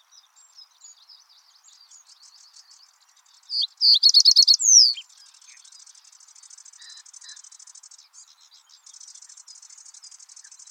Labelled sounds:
Common Reed Bunting (Emberiza schoeniclus)
- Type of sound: song